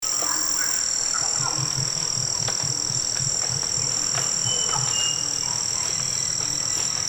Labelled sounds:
Northern Cassowary (Casuarius unappendiculatus)
- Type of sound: call
- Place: Nimbokrang, Papua, Indonesia
- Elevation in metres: 70
- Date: 2013-07-28 07:42